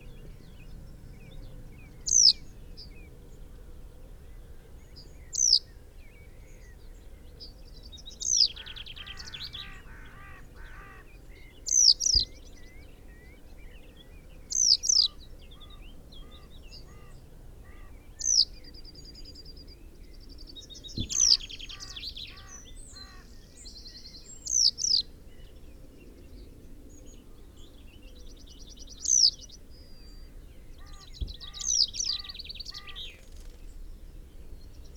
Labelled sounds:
Western Yellow Wagtail (Motacilla flava)
- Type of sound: call